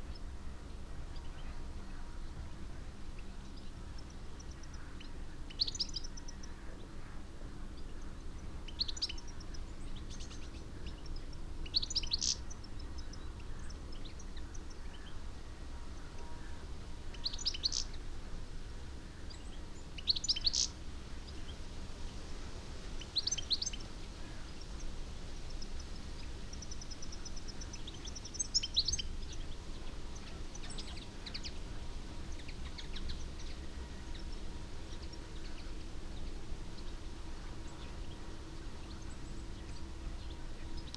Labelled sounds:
European Goldfinch (Carduelis carduelis)